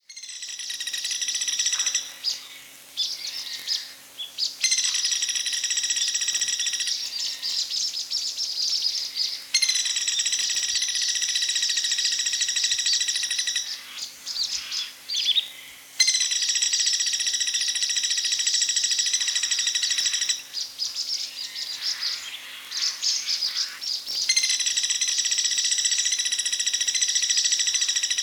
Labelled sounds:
Rufous-bellied Woodpecker (Dendrocopos hyperythrus)
- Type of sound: call
- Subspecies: hyperythrus
- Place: Mount Pulchowki, central region, Nepal
- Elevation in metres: 2190
- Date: 1986-12-28 10:30